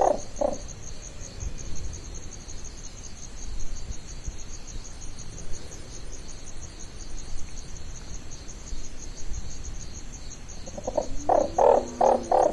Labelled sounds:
Chaco Owl (Strix chacoensis)
- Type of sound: song